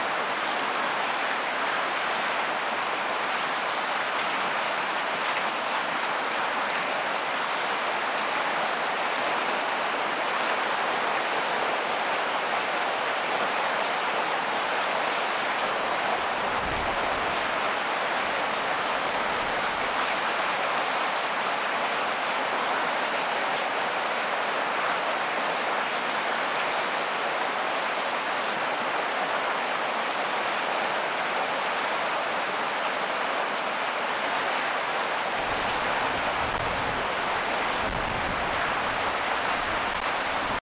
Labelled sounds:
Brown Dipper (Cinclus pallasii)
- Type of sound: call